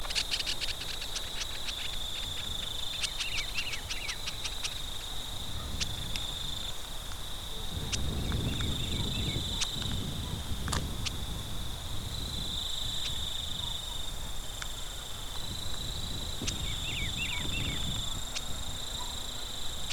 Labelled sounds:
Lesser Grass Finch (Emberizoides ypiranganus)
- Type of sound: call, song
- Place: Fazenda Sao Pedro, Curitiba, Paraná, Brazil
- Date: 2004-08-10 16:30
- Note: ID certainty 100%. (Archiv. tape 334 side B track 15 seq. B)